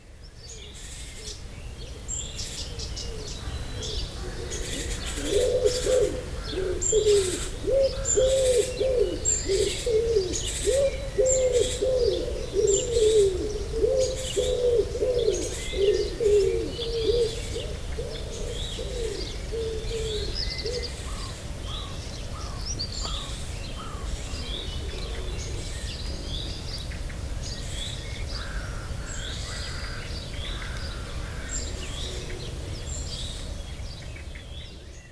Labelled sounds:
Common Wood Pigeon (Columba palumbus)
- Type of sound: song
- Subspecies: palumbus
- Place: Switzerland Satigny, Genève, Switzerland
- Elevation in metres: 480
- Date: 2013-06-02 05:30